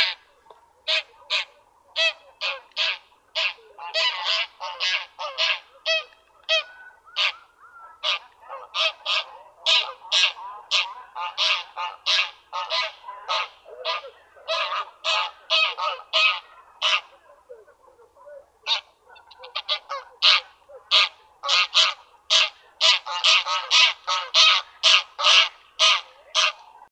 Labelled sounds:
Greylag Goose (Anser anser)